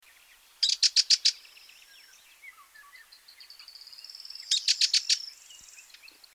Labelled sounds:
Sardinian Warbler (Curruca melanocephala)
- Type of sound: call
- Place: Monfragüe (near Serradilla), Cáceres, Extremadura, Spain
- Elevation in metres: 240
- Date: 2017-05-02 09:00